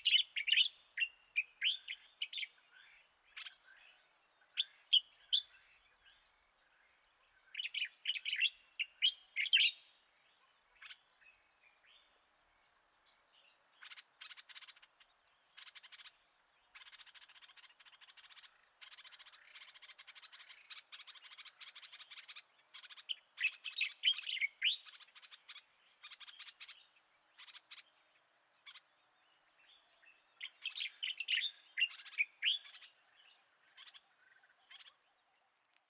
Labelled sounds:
Common Bulbul (Pycnonotus barbatus)